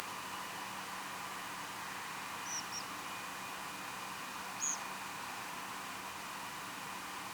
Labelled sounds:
Tree Pipit (Anthus trivialis)
- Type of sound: nocturnal flight call
- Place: Skanörs södra stadspark, Vellinge Municipality, Skåne län, Sweden
- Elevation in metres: 0
- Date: 2020-09-14 22:12